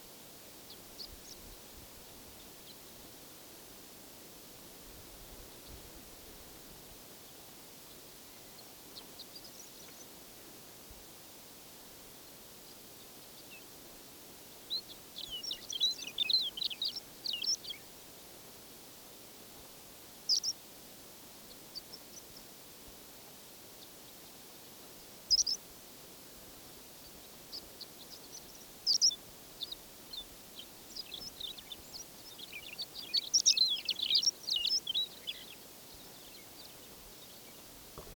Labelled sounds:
Thick-billed Longspur (Rhynchophanes mccownii)
- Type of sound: song